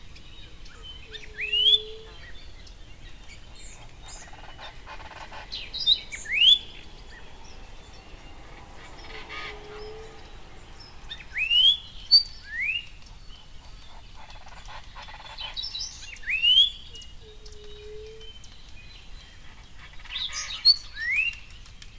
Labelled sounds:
Cinnamon-bellied Saltator (Saltator grandis)
- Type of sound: song
- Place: El Jacal de San Antonio area, Colima, Mexico
- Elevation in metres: 1000
- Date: 2002-03-27 08:30
- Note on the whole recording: ID certainty 100%. (Archiv. tape 142 side B track 21 seq. A)